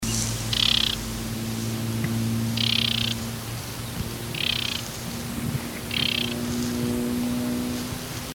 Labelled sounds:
Sedge Warbler (Acrocephalus schoenobaenus)
- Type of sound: call
- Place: Akio, Finland
- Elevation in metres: 2
- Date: 1982-06-28
- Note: Ref. tape 1A_678-681